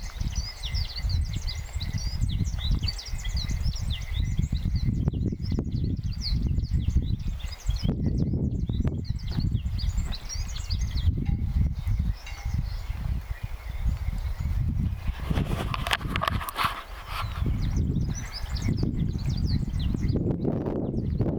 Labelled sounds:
Cape Canary (Serinus canicollis)
- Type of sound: call